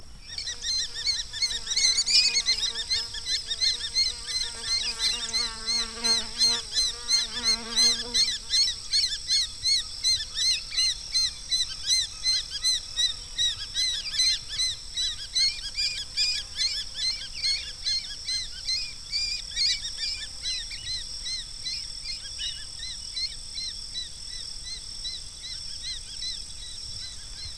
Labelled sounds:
Bat Falcon (Falco rufigularis)
- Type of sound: call
- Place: Carajás, Salobo area, Pará, Brazil
- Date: 2005-01-17 06:30
- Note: ID certainty 100%. (Archiv. tape 355 side A track 15 seq. A)